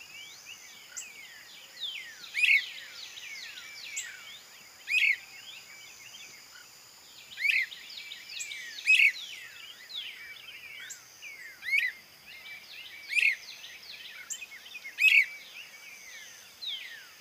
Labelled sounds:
Great Crested Flycatcher (Myiarchus crinitus)
- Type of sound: dawn song